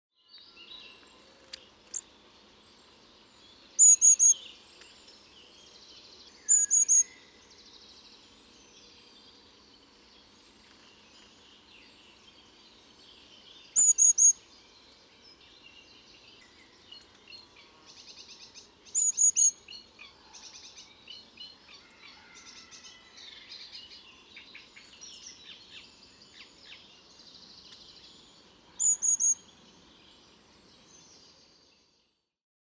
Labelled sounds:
Long-tailed Tit (Aegithalos caudatus)
- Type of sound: call
- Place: Bornem, Antwerpen, Vlaanderen, Belgium
- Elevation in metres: 0
- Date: 2020-05-26 07:30